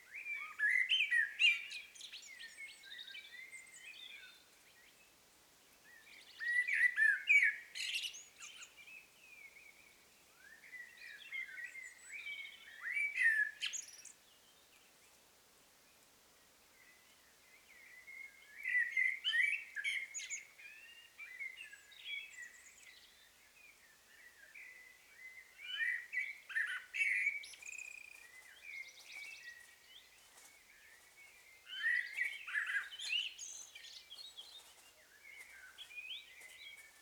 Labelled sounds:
Common Blackbird (Turdus merula)
- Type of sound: song